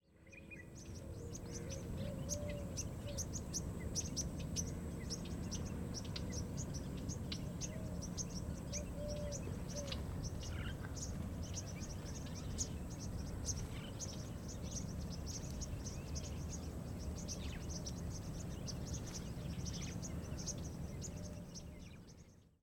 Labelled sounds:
Purple Sunbird (Cinnyris asiaticus)
- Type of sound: flight call
- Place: Lulu Island, Abu Dhabi, United Arab Emirates
- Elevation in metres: 0
- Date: 2020-10-31 08:00
- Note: Flights calls from about five birds, passing overhead